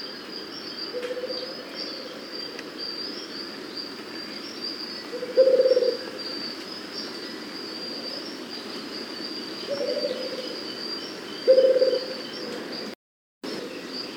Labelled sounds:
Rufous-capped Motmot (Baryphthengus ruficapillus)
- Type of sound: song